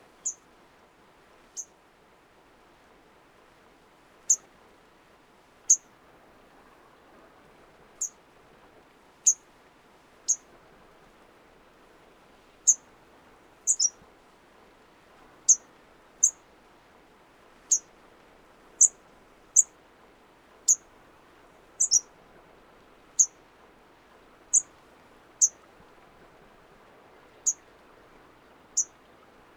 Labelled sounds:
Grey-sided Bush Warbler (Cettia brunnifrons)
- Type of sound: call